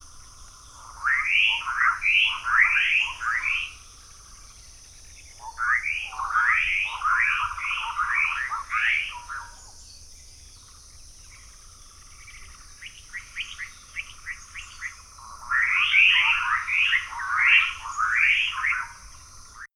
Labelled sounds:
Javan Scimitar Babbler (Pomatorhinus montanus)
- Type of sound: call, song
- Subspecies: ottolanderi
- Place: Gunung Ijen, Indonesia
- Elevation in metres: 1100
- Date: 2016-11-05 12:00
- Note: "Javan Scimitar Babbler"